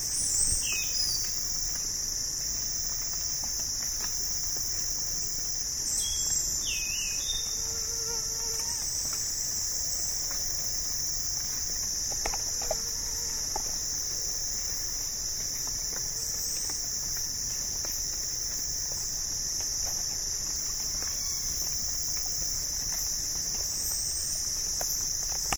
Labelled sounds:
Red-and-black Thrush (Geokichla mendeni)